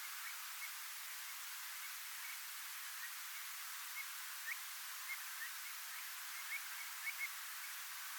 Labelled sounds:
Pied Avocet (Recurvirostra avosetta)
- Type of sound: nocturnal flight call
- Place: Bremerhaven, Bremen, Germany
- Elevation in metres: 10
- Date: 2020-04-09 22:30